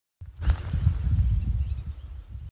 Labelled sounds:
Syrian Serin (Serinus syriacus)
- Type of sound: flight call
- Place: Kfar Adumim, Israel
- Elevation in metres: 240
- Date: 2020-12-27 08:30